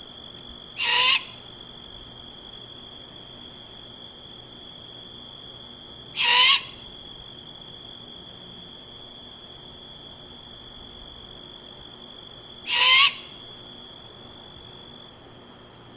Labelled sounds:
Great Horned Owl (Bubo virginianus)
- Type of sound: begging call